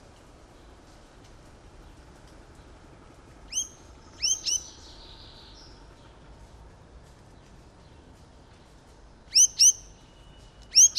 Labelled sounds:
Icterine Warbler (Hippolais icterina)
- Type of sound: song